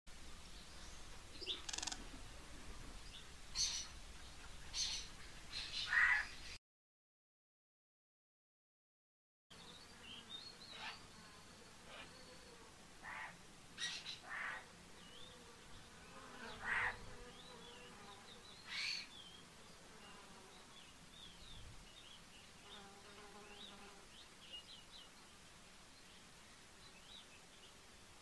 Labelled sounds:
Eurasian Hoopoe (Upupa epops)
- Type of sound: call
- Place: la lantejuela, sevilla, andalucía, Spain
- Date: 2016-03-17